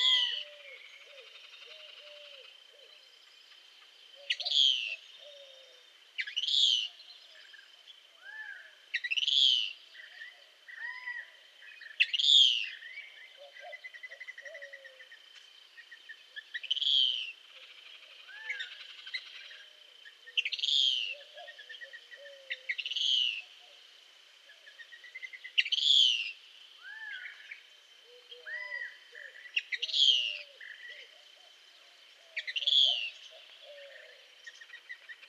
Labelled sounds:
Thick-billed Kingbird (Tyrannus crassirostris)
- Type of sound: call